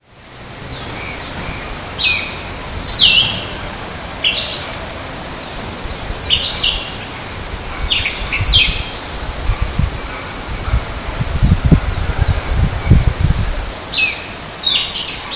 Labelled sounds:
Yellow-legged Thrush (Turdus flavipes)
- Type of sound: song
- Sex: male
- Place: Vila Suzana, Canela, Rio Grande do Sul state, Brazil
- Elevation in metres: 800
- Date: 2013-10-29 17:00
- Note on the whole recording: Male singing in the forest of village